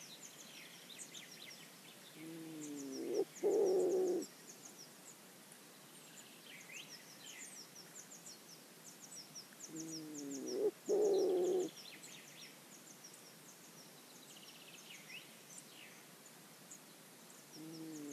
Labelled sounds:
Common Wood Pigeon (Columba palumbus)